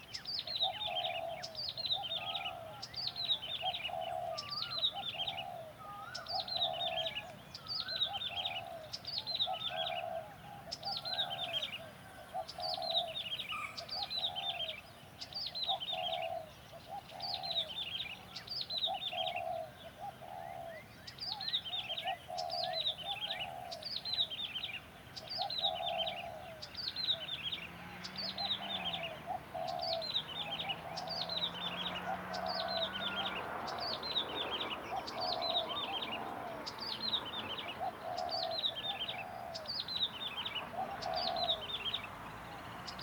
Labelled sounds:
Yellow-bellied Prinia (Prinia flaviventris)
- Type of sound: song